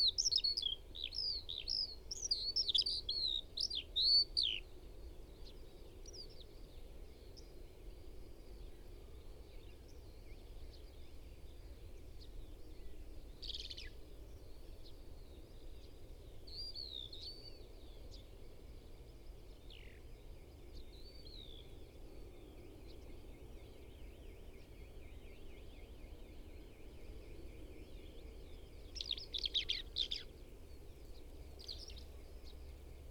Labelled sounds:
Eurasian Skylark (Alauda arvensis)